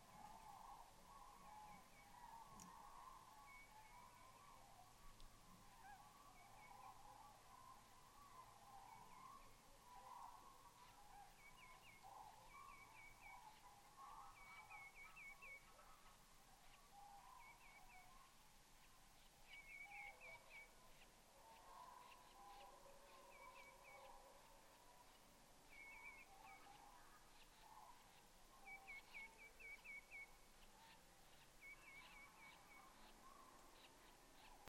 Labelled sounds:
Common Greenshank (Tringa nebularia)
- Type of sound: call